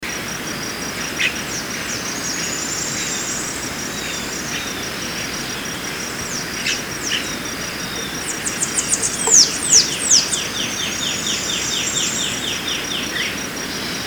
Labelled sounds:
Riverbank Warbler (Myiothlypis rivularis)
- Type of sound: song
- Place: Guarau, Peruibe, Sao Paulo, Brazil
- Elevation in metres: 2
- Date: 2007-09-23 7:00